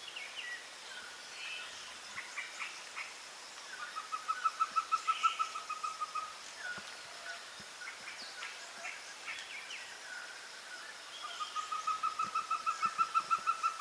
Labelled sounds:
Pacific Pygmy Owl (Glaucidium peruanum)
- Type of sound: song